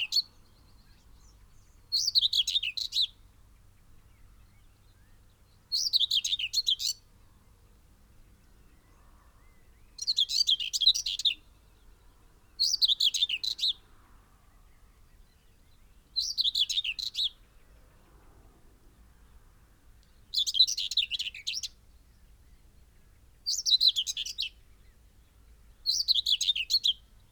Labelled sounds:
Common Whitethroat (Curruca communis)
- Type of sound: song